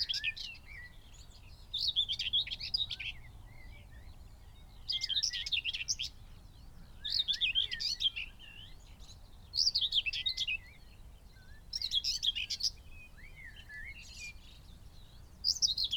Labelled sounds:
Common Whitethroat (Curruca communis)
- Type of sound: song